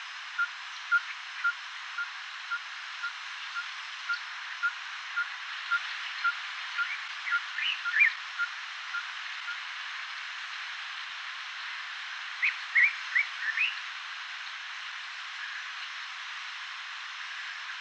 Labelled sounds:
Red-fronted Tinkerbird (Pogoniulus pusillus)
- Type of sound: song
- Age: adult
- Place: Family cottages, Bagamoyo, Tanzania
- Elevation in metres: 10
- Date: 2018-12-13 07:00
- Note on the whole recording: Zoom H5, Telinga